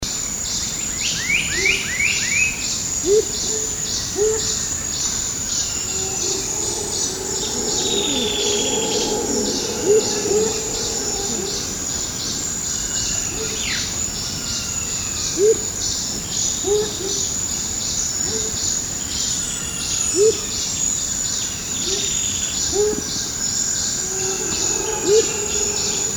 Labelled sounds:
Red-billed Scythebill (Campylorhamphus trochilirostris)
- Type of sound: dawn song
- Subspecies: thoracicus
- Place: Manabí: Reserva Lalo Loor, stream, Ecuador
- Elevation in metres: 75
- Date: 2023-10-23 06:08